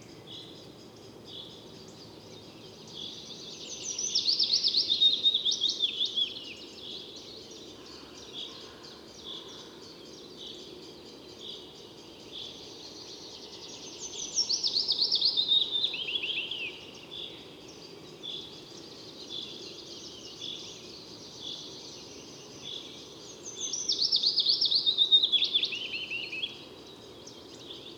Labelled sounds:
Willow Warbler (Phylloscopus trochilus)
- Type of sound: song